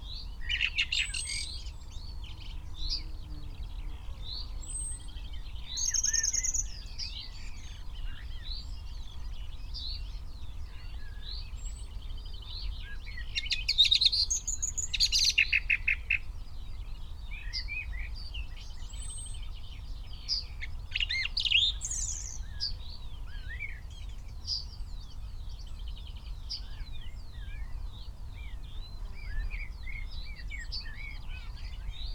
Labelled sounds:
Song Thrush (Turdus philomelos)
- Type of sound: song